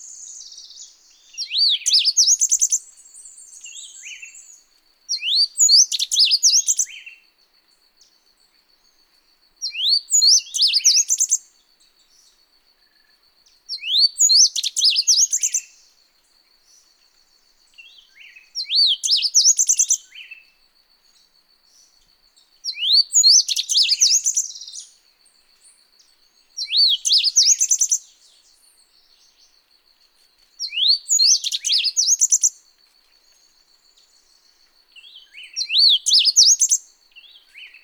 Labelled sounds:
Tricolored Brushfinch (Atlapetes tricolor)
- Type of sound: song